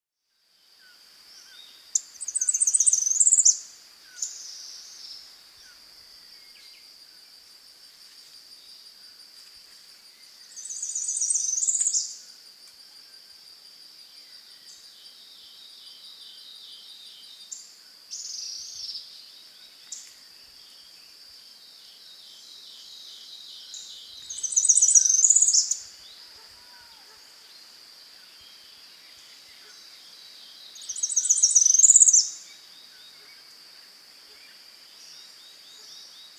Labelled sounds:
Tropical Parula (Setophaga pitiayumi)
- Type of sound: song
- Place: Abra Patricia road, San Martín, Peru
- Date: 2007-12-31 09:30
- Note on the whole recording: ID certainty 100%. (Archiv. tape 524 side A track 15 seq. A)